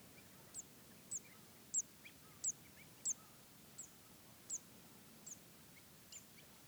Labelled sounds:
Zitting Cisticola (Cisticola juncidis)
- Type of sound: call
- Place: Baix Ebre (near Riumar), Tarragona, Catalunya, Spain
- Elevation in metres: 0
- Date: 2024-02-18 10:00